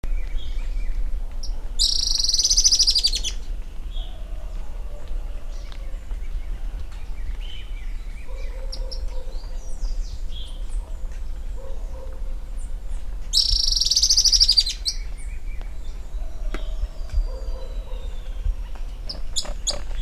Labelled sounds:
Southern Bristle Tyrant (Pogonotriccus eximius)
- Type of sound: call, song
- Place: Caxambu, Minas Gerais, Brazil
- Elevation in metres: 950
- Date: 2013-05-12 07:00